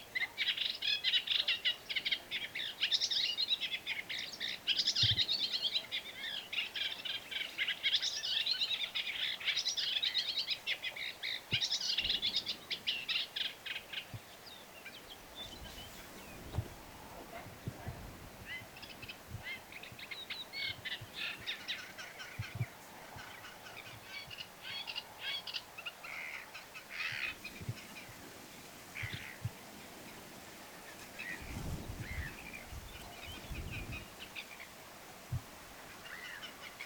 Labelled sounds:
Eurasian Reed Warbler (Acrocephalus scirpaceus)
- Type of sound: song